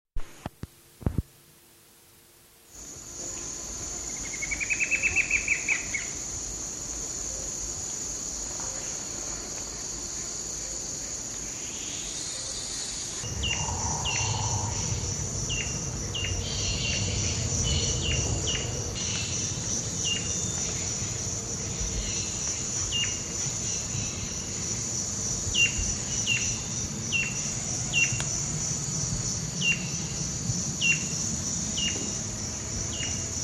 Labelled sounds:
Ancient Antwren (Herpsilochmus gentryi)
- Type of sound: call, song
- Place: Allpahuayo-Mishana Reserve, Loreto, Peru
- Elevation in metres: 100
- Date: 2006-01-15
- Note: first one song, then long series of calls. score for song